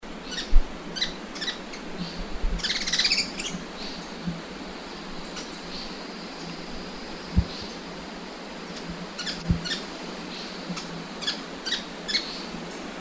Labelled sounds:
Oustalet's Tyrannulet (Phylloscartes oustaleti)
- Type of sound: call
- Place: Juquitiba, São Paulo, Brazil
- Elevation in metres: 700
- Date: 2011-04-07 06:00